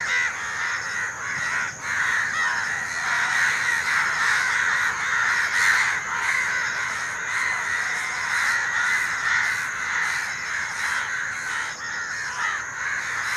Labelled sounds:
House Crow (Corvus splendens)
- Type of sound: flight call
- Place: near Kammala, Puttalam, North Western Province, Sri Lanka
- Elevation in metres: 10
- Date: 2015-01-30 06:30
- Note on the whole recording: birds leaving large roost at dawn